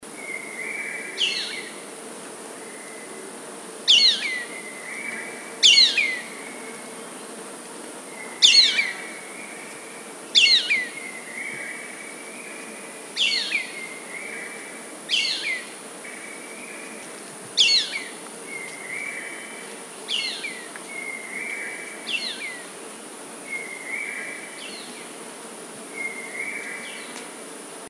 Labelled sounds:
Black Baza (Aviceda leuphotes)
- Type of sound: flight call
- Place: Dongzhai Nature Reserve (disused road through forest), Henan Province, China
- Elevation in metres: 280
- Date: 2014-06-17 08:28